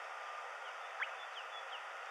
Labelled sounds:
Spotted Crake (Porzana porzana)
- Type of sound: nocturnal flight call
- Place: Hov, Uppsala, Uppsala län, Sweden
- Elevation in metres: 30
- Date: 2022-05-20 01:47